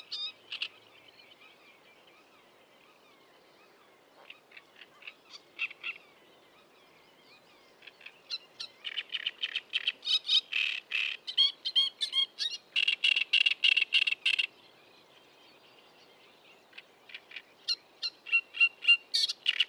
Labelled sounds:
Great Reed Warbler (Acrocephalus arundinaceus)
- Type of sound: song